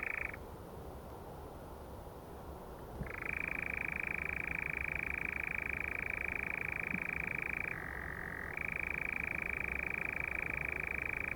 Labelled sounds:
European Nightjar (Caprimulgus europaeus)
- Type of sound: song